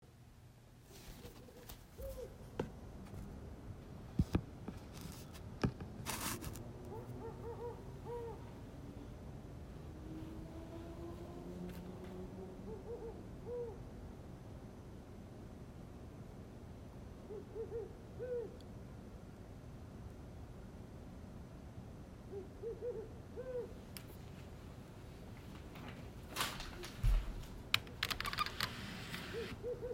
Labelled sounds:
Great Horned Owl (Bubo virginianus)
- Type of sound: repeated hoots
- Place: Salt Lake City, Salt Lake County, Utah, United States
- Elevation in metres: 1300
- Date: 2018-10-16 00:04